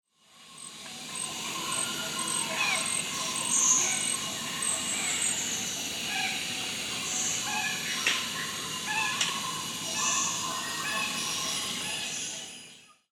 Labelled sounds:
Long-tailed Parakeet (Psittacula longicauda)
- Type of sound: call
- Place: Rainforest Discovery Centre, Sandakan, Sabah, Malaysia
- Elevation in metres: 50
- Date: 2015-07-21 07:30